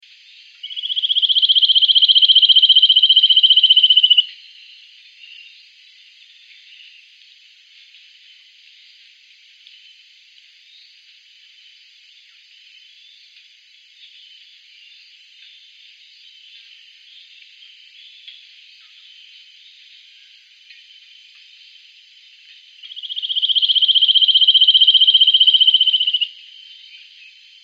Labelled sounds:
Little Bronze Cuckoo (Chrysococcyx minutillus)
- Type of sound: song
- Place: Nimbokrang, Indonesia
- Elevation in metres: 40
- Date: 2009-08-01